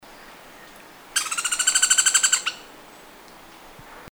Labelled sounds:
Sepia-capped Flycatcher (Leptopogon amaurocephalus)
- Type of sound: canto
- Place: PARNA de Ubajara, Ubajara-CE, Ceará, Brazil
- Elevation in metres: 850
- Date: 2017-02-17 09:30
- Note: habitat:Floresta úmida; recorder:Sony PCM-M10; microphone:Sennheiser ME-066; volume setting:6.; weather:Nublado